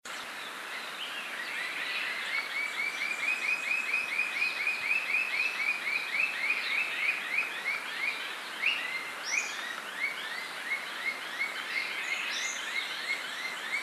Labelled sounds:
Olivaceous Woodcreeper (Sittasomus griseicapillus)
- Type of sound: call
- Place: Serra do Quengo, Usina Frei Caneca, Jaqueira, Pernambuco, Brazil
- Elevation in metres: 750
- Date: 2003-10-04 9:18